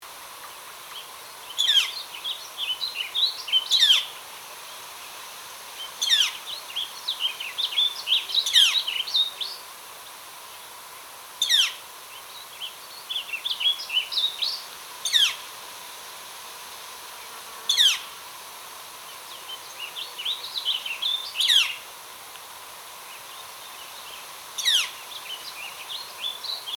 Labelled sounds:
Northern Flicker (Colaptes auratus)
- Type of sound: call, hatchling or nestling
- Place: Onion Valley Reservoir, Humboldt County, Nevada, United States
- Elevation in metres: 2200
- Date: 2020-07-11 19:00